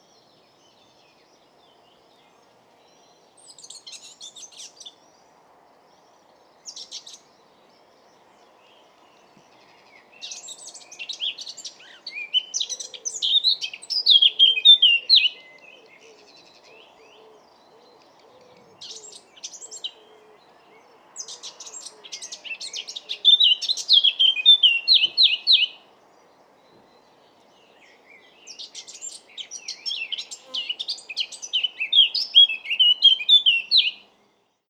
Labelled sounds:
Eurasian Blackcap (Sylvia atricapilla)
- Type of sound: song